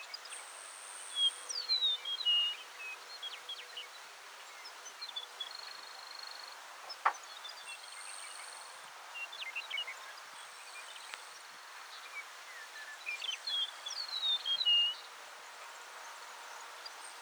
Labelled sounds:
Eastern Meadowlark (Sturnella magna)
- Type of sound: song
- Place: Meadow Springs Ranch near Carr, Weld County, Colorado, United States
- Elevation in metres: 1800
- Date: 2019-07-26 05:40
- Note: Filtered to reduce traffic noise. This was short-grass prairie with a large section of wet meadow that has supported a satellite colony of Baird's Sparrows in recent years. Eastern Meadowlark is rare in Colorado